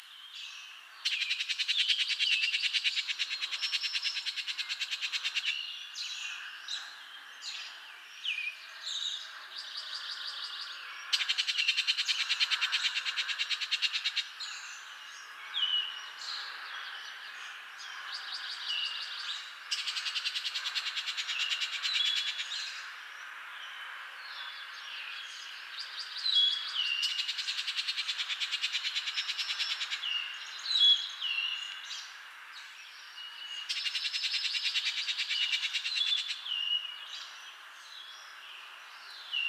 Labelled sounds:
Black-backed Oriole (Icterus abeillei)
- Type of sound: call
- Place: Lomas de Bezares Miguel Hidalgo Mexico city, Mexico
- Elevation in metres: 2500
- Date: 2021-05-15 06:30
- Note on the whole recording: wildtronics mono amplified TAscam Dr05 By the season and place, it must be Black backed Oriole